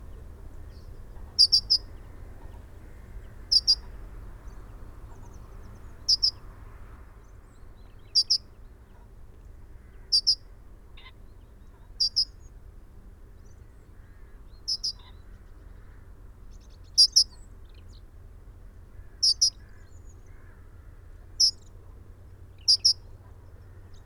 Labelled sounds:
Dunnock (Prunella modularis)
- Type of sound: call
- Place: Ryedale District (near Helperthorpe), North Yorkshire, England, United Kingdom
- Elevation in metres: 80
- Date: 2017-10-18 08:32